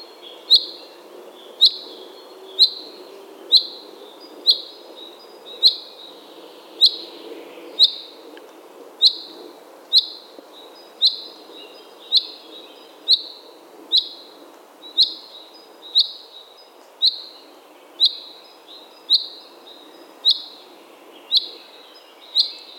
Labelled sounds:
Common Chaffinch (Fringilla coelebs)
- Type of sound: alarm call